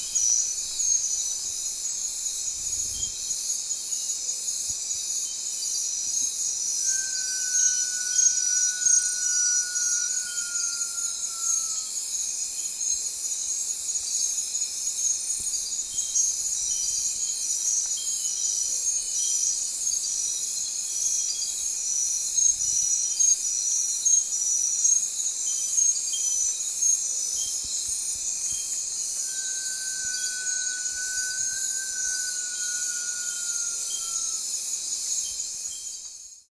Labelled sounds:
White-winged Potoo (Nyctibius leucopterus)
- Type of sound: song